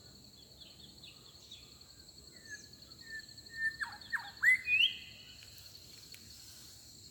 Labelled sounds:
Grey Shrikethrush (Colluricincla harmonica)
- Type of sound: call
- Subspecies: harmonica
- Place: Clontarf Environment Reserve, Moreton Bay Region, Queensland, Australia
- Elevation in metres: 0
- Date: 2020-01-08 05:58